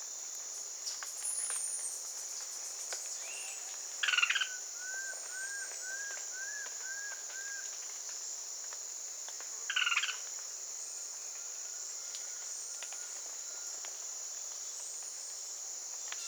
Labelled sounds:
Rusty-fronted Tody-Flycatcher (Poecilotriccus latirostris)
- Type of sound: call